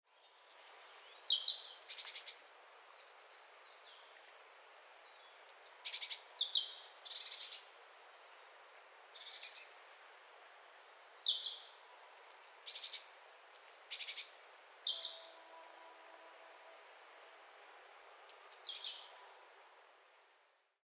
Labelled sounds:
Great Tit (Parus major)
- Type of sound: call
- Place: Gmina Iłowo-Osada (near Iłowo-Osada), działdowski, warmińsko-mazurskie, Poland
- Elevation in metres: 140
- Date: 2015-02-22 10:00